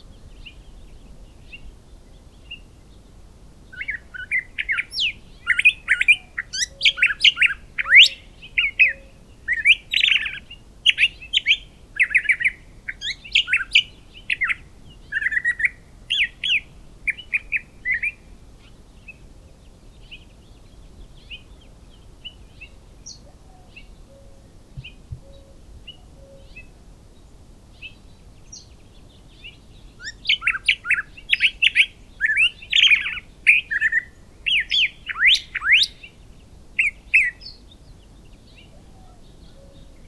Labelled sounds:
Curve-billed Thrasher (Toxostoma curvirostre)
- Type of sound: song